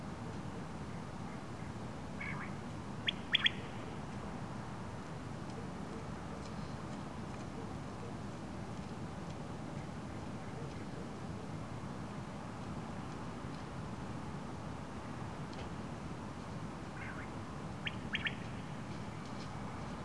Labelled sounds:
Common Quail (Coturnix coturnix)
- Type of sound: nocturnal flight call
- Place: Marki, powiat wołomiński, mazowieckie, Poland
- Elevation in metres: 80
- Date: 2022-06-03 01:00